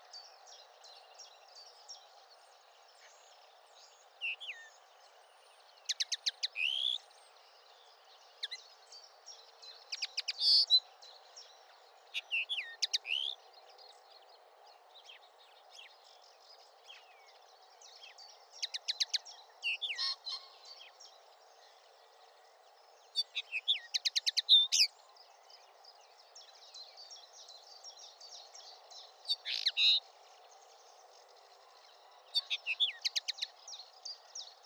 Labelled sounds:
Common Linnet (Linaria cannabina)